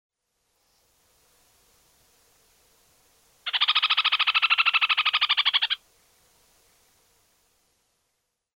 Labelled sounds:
Suiriri Flycatcher (Suiriri suiriri)
- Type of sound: Song (?)
- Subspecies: suiriri
- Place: Bajos Submeridionales_Norte de Santa Fe, Argentina
- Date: 2005-03-11